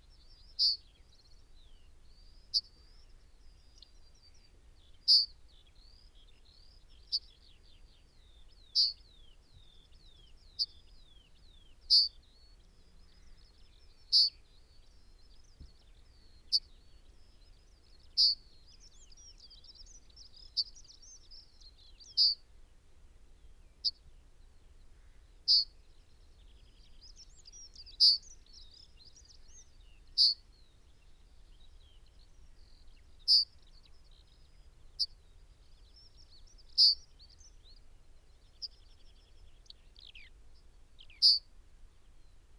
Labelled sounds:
Yellowhammer (Emberiza citrinella)
- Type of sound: call